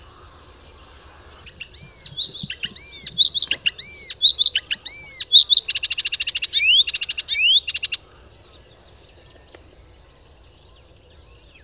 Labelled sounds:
Icterine Warbler (Hippolais icterina)
- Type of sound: song
- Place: Lexmond, Vijfheerenlanden, Utrecht, Netherlands
- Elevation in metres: 0
- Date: 2021-05-15 07:20